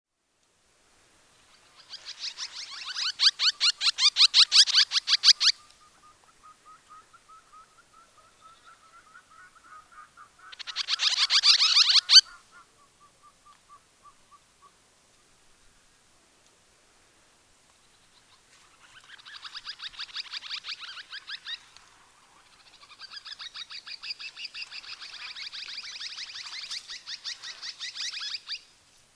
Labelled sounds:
Scissor-tailed Kite (Chelictinia riocourii)
- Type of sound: call
- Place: Forêt Classée de Kousmar, Kaolack Region, Senegal
- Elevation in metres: 10
- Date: 2018-12-23 18:00
- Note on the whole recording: Calls from several of thousands of birds coming into roost in tall, dead trees amid a patch of dense but brushy forest. These calls given about 10 minutes after most of the birds flushed off the roost and were starting to return